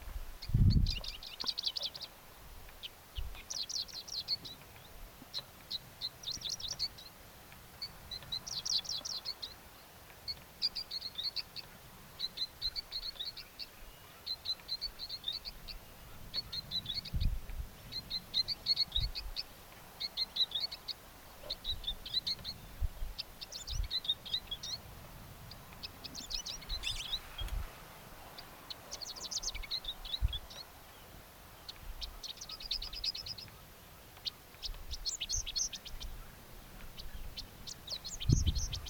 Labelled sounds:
Melodious Lark (Mirafra cheniana)
- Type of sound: call